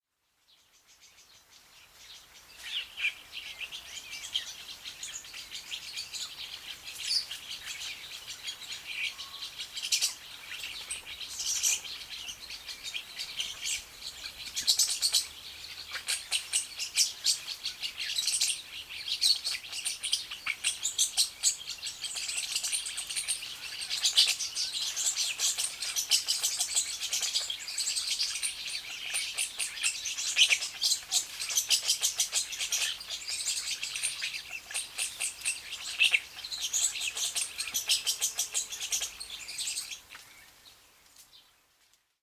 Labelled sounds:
Rosy Starling (Pastor roseus)
- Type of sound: call, song
- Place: Sentina Natural Regional Reserve, San Benedetto del Tronto, AP, Italy
- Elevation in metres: 0
- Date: 2018-05-29 16:00
- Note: A flock feeding on a Black Mulberry tree